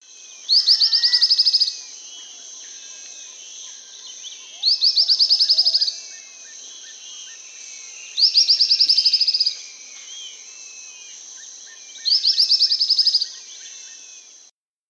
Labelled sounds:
White-lored Tyrannulet (Ornithion inerme)
- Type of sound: song
- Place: BDFFP, Amazonas state, Brazil
- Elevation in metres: 110